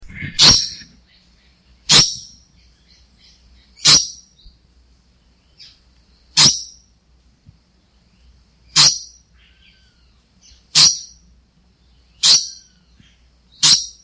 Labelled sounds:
Black-cheeked Gnateater (Conopophaga melanops)
- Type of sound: call
- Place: Reserva Ecológica de Guapiaçu, RJ, Brazil
- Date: 2006-06-27 9:01
- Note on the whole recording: Call after play back